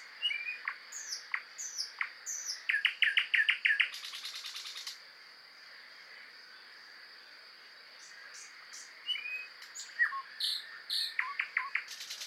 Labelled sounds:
Thrush Nightingale (Luscinia luscinia)
- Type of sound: song